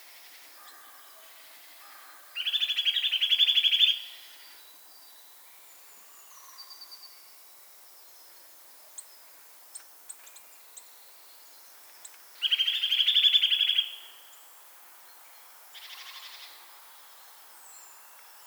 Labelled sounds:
Eurasian Nuthatch (Sitta europaea)
- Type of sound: song